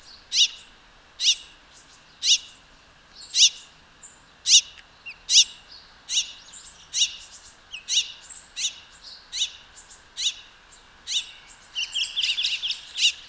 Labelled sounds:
House Finch (Haemorhous mexicanus)
- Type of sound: begging call
- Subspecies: mexicanus
- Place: Mx, Distrito Federal, Lomas de Bezares, Calle Colina, Mexico
- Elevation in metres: 2400
- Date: 2019-04-13 08:00